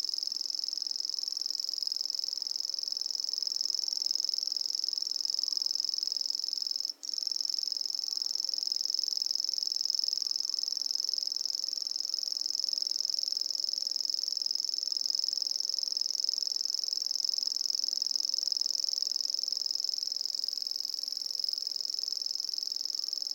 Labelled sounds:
Common Grasshopper Warbler (Locustella naevia)
- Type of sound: song